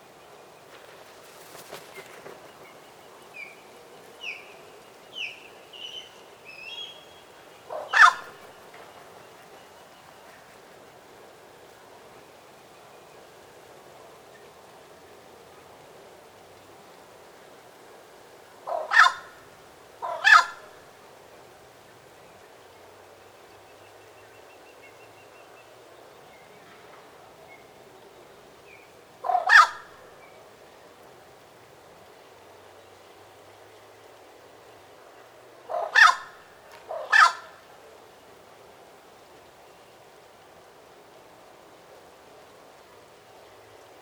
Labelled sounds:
American Crow (Corvus brachyrhynchos)
- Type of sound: call